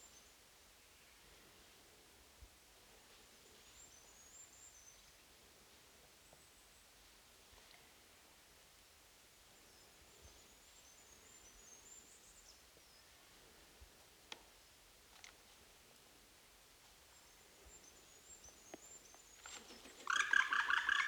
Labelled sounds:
Black Woodpecker (Dryocopus martius)